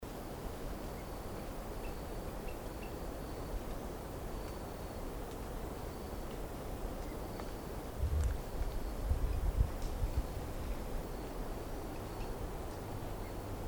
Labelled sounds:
Eared Pygmy Tyrant (Myiornis auricularis)
- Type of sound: call
- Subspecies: auricularis
- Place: Parque Nacional Itatiaia (Hotel Simon), Rio de Janeiro, Brazil
- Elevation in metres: 1080
- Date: 2004-02-23